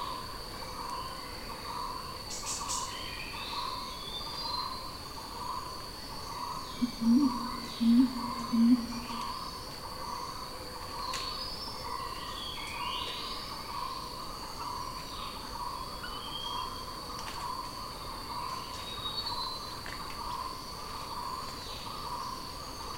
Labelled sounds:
Mountain Peacock-Pheasant (Polyplectron inopinatum)
- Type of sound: call